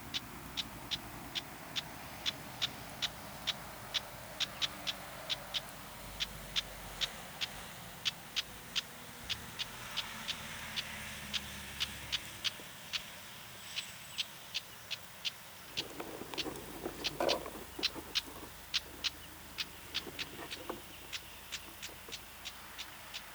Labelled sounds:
Booted Warbler (Iduna caligata)